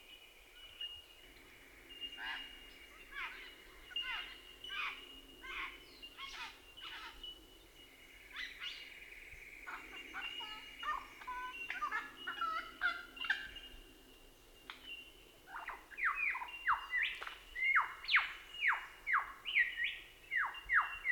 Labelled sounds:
Superb Lyrebird (Menura novaehollandiae)
- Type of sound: song